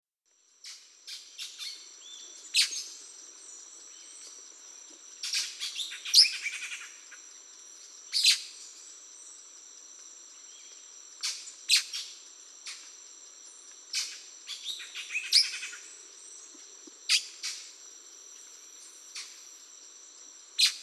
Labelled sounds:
Black-headed Saltator (Saltator atriceps)
- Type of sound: song
- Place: La Selva, Sarapiqui, Heredia, Costa Rica
- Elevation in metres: 70
- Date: 1997-11-29 09:00